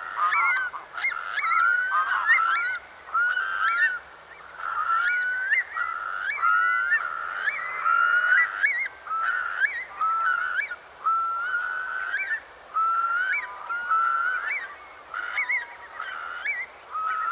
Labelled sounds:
Eurasian Curlew (Numenius arquata)
- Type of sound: call